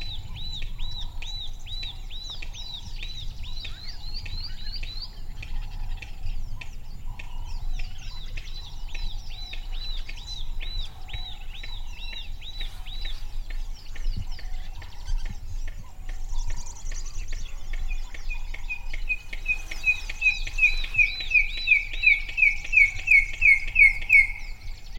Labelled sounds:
Red-crested Korhaan (Lophotis ruficrista)
- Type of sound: song